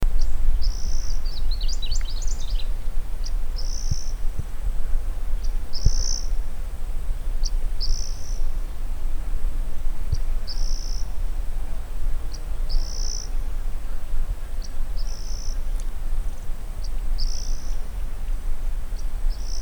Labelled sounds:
Madagascar Lark (Eremopterix hova)
- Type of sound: song
- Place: Montagne des Français, Madagascar
- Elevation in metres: 320
- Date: 2021-05-08 08:40